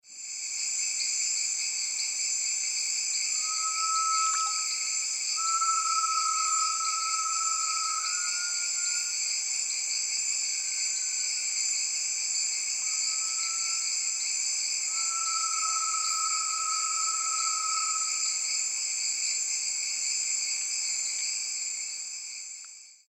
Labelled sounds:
Great Tinamou (Tinamus major)
- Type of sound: song
- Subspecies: major
- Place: Mana, Acarouany river, French Guiana
- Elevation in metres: 5
- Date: 2009-01-04